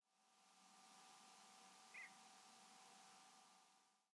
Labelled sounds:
Little Bittern (Ixobrychus minutus)
- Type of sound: nocturnal flight call
- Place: Panazol, Haute-Vienne, Nouvelle-Aquitaine, France
- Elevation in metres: 300
- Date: 2021-08-25 02:54